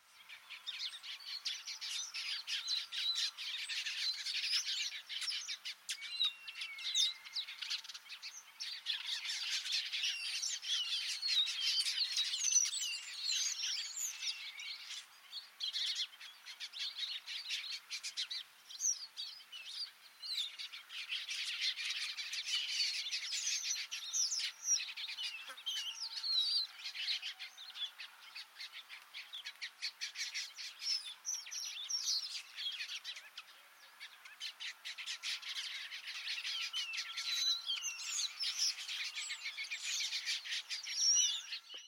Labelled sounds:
Red-billed Quelea (Quelea quelea)
- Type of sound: call
- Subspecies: quelea
- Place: Technopôle, Dakar, Senegal
- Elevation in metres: 0
- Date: 2016-06-26 09:30
- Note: Several dozen birds at presumed breeding site (same group of bushes as XC110348). Same flock as XC324312